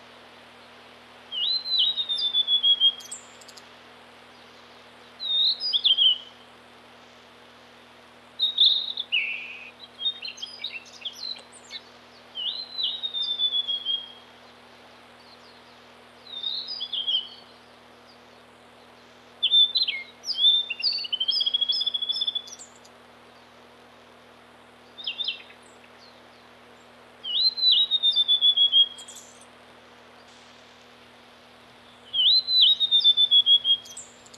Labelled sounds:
Blue-and-white Flycatcher (Cyanoptila cyanomelana)
- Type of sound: song